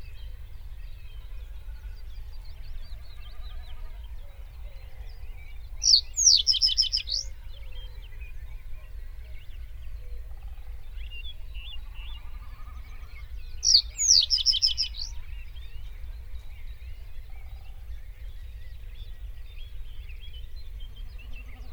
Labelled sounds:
Common Reed Bunting (Emberiza schoeniclus)
- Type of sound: song